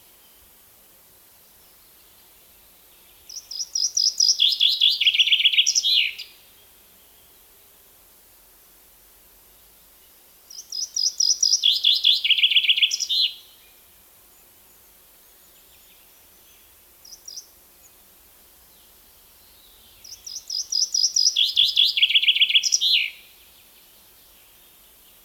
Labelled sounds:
Common Chaffinch (Fringilla coelebs)
- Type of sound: song